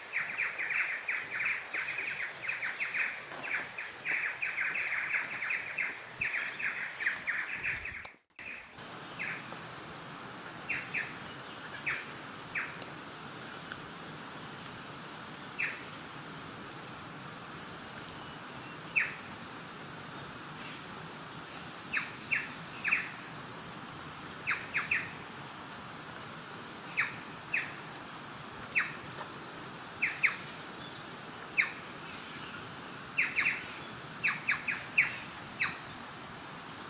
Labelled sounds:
Black-chested Jay (Cyanocorax affinis)
- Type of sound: alarm call